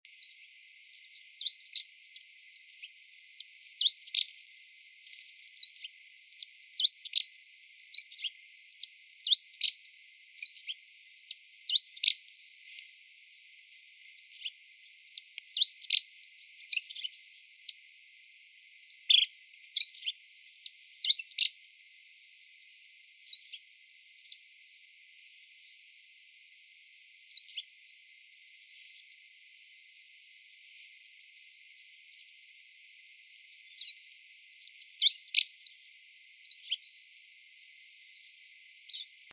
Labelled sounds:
Grey-browed Brushfinch (Arremon assimilis)
- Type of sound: song
- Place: Bogotá, Cerro de Monserrate, Colombia
- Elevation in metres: 3200
- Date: 2021-12-24 07:00